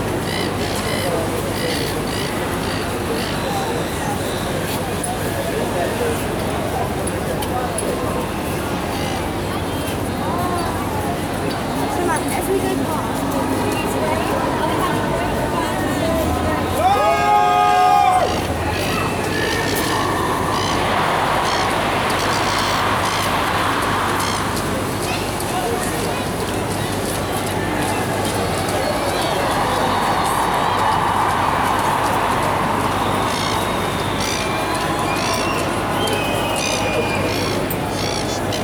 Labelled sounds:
Silver Gull (Chroicocephalus novaehollandiae)
- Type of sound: call